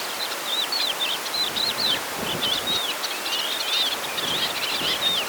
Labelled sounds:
Crested Lark (Galerida cristata)
- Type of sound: flight call
- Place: Cabanas de Tavira (near Cabanas), Tavira, Faro, Portugal
- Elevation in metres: 0
- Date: 2019-05-04 11:25